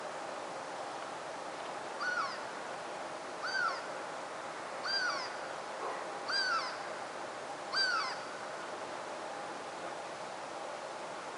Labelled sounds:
Great Spotted Cuckoo (Clamator glandarius)
- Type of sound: nocturnal flight call
- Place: Premià de Mar, Spain
- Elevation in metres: 0
- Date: 2022-05-21 04:30